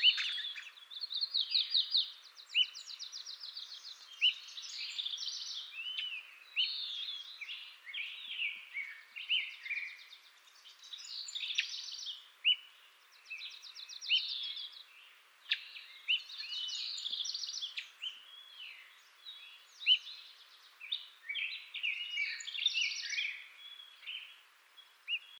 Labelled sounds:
Greater Pewee (Contopus pertinax)
- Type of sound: call